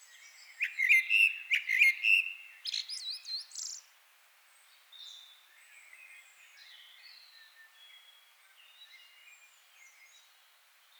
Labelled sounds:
Common Blackbird (Turdus merula)
- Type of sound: song